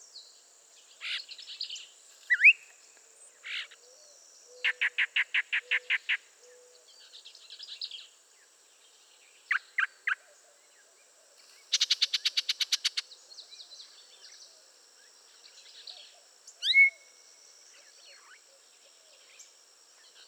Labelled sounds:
Yellow-breasted Chat (Icteria virens)
- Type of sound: song